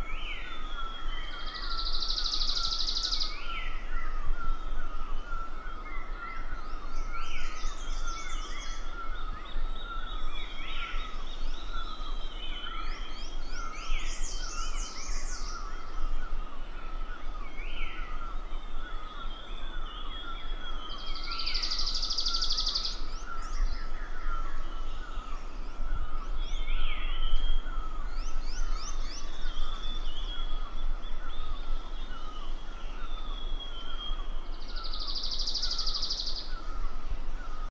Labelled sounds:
Sikkim Treecreeper (Certhia discolor)
- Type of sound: song